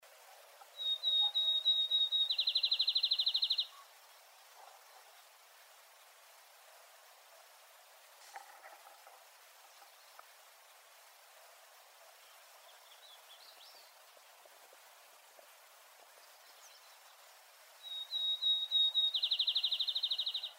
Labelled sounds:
Field Sparrow (Spizella pusilla)
- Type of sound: song
- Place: Raven Run, Fayette County, Kentucky, United States
- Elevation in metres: 280
- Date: 2015-05-22 09:30